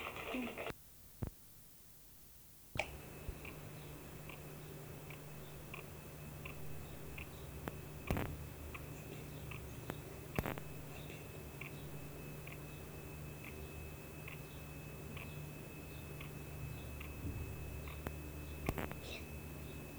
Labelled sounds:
Poecilimon inflatus
- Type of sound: calling song, female song
- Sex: female, male
- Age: adult
- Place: Mugla, Tlos (ca. 20 km ö Fethiye) (29° 23' E, 36° 34' N), coll. K.-G. Heller, location: loc_HEL00017, Turkey
- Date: 2000-06-07 18:30
- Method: studio recording
- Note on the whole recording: original filename: POIN0006.wav, oder CH5447-8; Uhr im Hintergrund